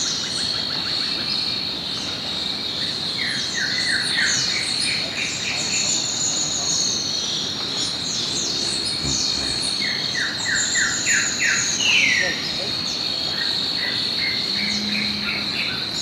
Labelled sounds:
Rufous-tailed Foliage-gleaner (Anabacerthia ruficaudata)
- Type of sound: song